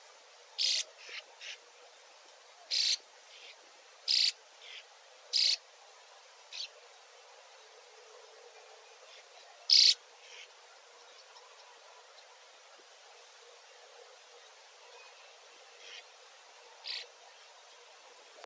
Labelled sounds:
Sand Martin (Riparia riparia)
- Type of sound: alarm call, call
- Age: adult
- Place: Jaruge, Općina Sikirevci, Brodsko-posavska županija, Croatia
- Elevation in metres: 80
- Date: 2021-08-07 19:00
- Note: small colony, a bird calling from the nest